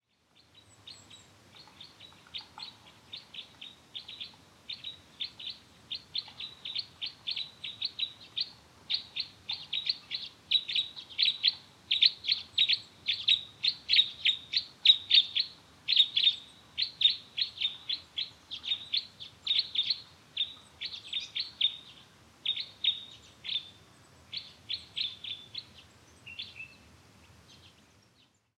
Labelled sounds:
Red Crossbill (Loxia curvirostra)
- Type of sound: flight call
- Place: Sönnerstgrundet, Umeå, Västerbottens län, Sweden
- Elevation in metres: 0
- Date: 2023-10-29 08:00